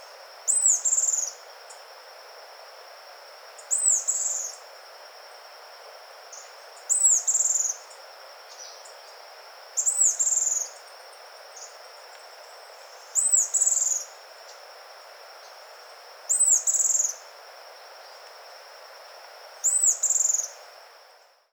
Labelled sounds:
Ashy-headed Tyrannulet (Phyllomyias cinereiceps)
- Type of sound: song
- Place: Mindo Cordillera San Lorenzo, Ecuador
- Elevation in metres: 1500
- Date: 2023-03-26 09:00